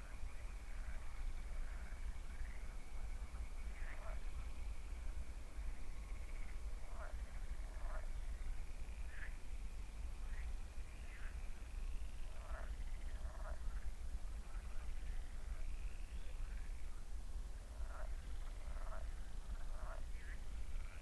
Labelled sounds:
Baillon's Crake (Zapornia pusilla)